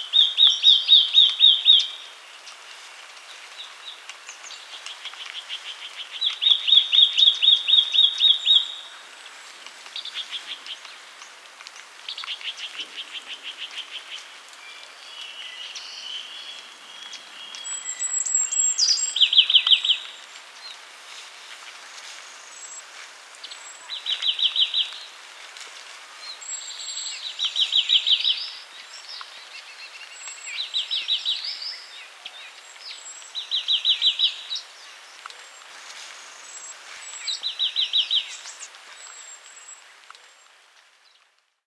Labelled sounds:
Green-backed Tit (Parus monticolus)